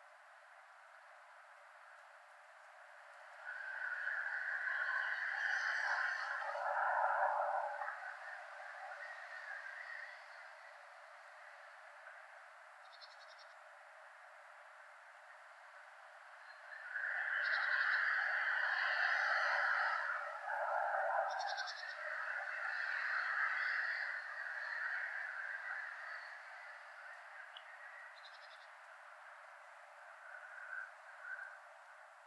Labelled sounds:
Carrion Crow (Corvus corone)
- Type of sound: call